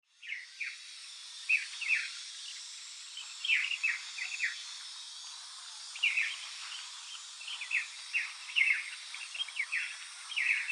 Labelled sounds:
Masked Laughingthrush (Pterorhinus perspicillatus)
- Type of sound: call
- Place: Dongping Mountain Park, Xiamen, Fujian, China
- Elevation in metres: 200
- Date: 2020-08-02 10:00